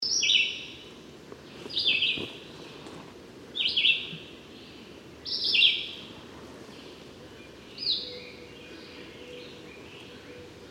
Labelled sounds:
Red-eyed Vireo (Vireo olivaceus)
- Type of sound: call
- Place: Caroline (near Brooktondale), Tompkins County, New York, United States
- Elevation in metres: 550
- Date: 2019-06-11 07:30
- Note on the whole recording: Bird calling from canopy